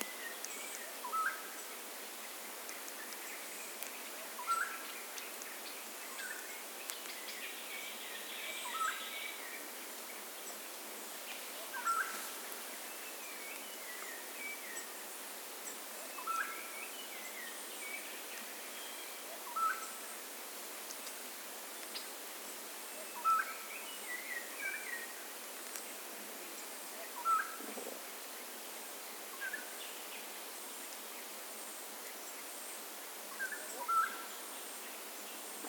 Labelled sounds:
Mountain Oriole (Oriolus percivali)
- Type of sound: song
- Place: Castle Forest Lodge, Mount Kenya Forest, Kirinyaga County, Kenya
- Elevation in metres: 2100
- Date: 2024-02-07 15:09